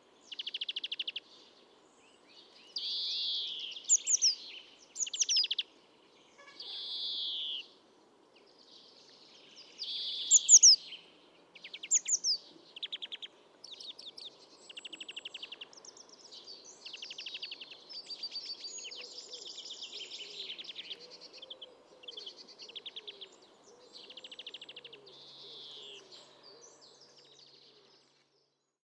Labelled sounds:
European Greenfinch (Chloris chloris)
- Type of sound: song